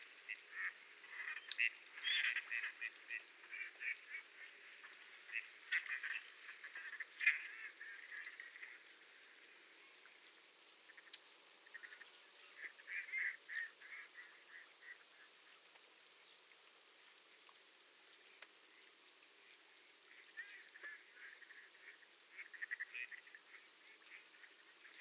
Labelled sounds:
Gadwall (Mareca strepera)
- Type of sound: call
- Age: adult
- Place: Dongtan Nature Reserve, Chongming Island, Shanghai, China
- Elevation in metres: 0
- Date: 2023-11-27 8:13
- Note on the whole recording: 伴随求偶行为